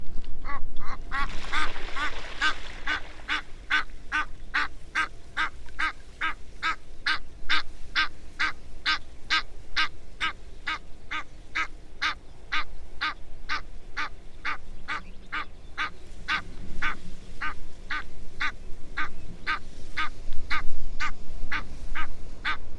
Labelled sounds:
Egyptian Goose (Alopochen aegyptiaca)
- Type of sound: alarm call
- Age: adult
- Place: Bernissart, Hainaut, Wallonie, Belgium
- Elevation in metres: 20
- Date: 2020-05-15 09:30
- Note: Adult alarming while leading the brood